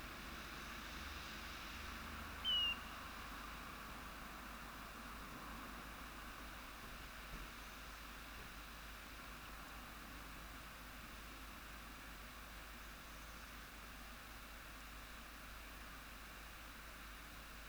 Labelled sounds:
European Golden Plover (Pluvialis apricaria)
- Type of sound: nocturnal flight call
- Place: Elorrio, Bizkaia., Spain
- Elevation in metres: 240
- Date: 2023-09-13 4:55